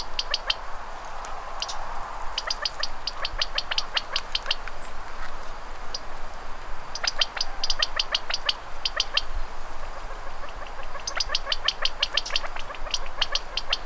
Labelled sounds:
California Quail (Callipepla californica)